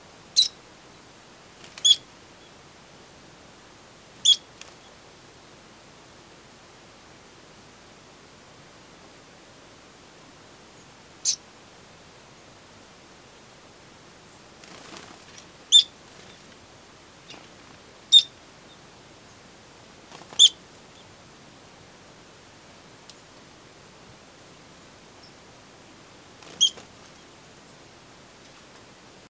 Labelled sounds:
Orange-banded Flycatcher (Nephelomyias lintoni)
- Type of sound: call